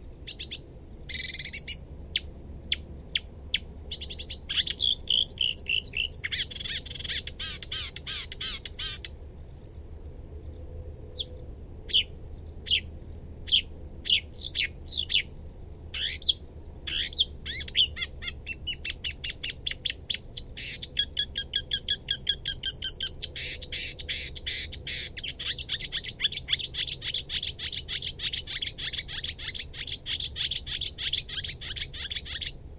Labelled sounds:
Marsh Warbler (Acrocephalus palustris)
- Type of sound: song